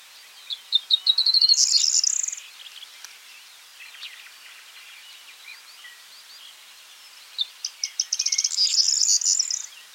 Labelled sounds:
Corn Bunting (Emberiza calandra)
- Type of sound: song
- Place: Uckermark (near Zichow), Brandenburg, Germany
- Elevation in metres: 10
- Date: 2016-05-27 15:00